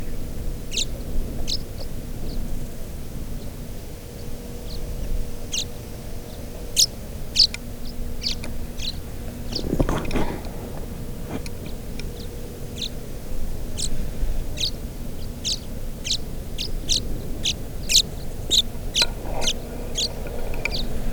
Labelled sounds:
Mangrove Swallow (Tachycineta albilinea)
- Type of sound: call, flight call
- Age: adult
- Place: Topolobampo, Ahome, Sinaloa, Mexico
- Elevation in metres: 40
- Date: 2020-06-17 07:00